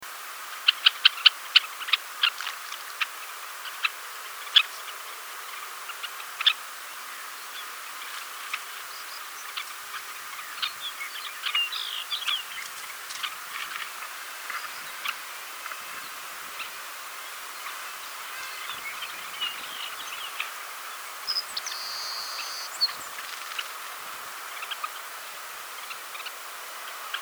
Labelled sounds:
Red-necked Phalarope (Phalaropus lobatus)
- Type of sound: call
- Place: Safety Sound, Nome Census Area, Alaska, United States
- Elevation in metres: 0
- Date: 2015-06-02 14:05